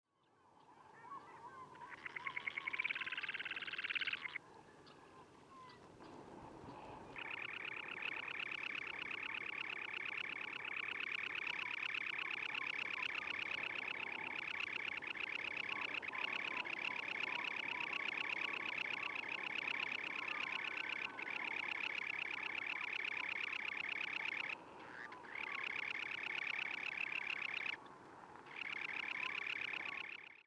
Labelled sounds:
Semipalmated Sandpiper (Calidris pusilla)
- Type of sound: song
- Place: Barrow, North Slope Borough, Alaska, United States
- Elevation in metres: 0
- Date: 2017-06-14 22:28